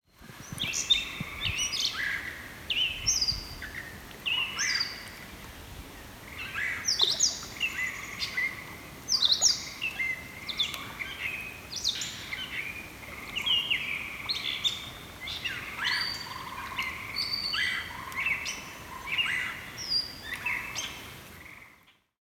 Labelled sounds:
Grey Catbird (Dumetella carolinensis)
- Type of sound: song
- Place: Lawrence Woods SNP, United States
- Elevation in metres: 320
- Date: 2019-05-06 15:06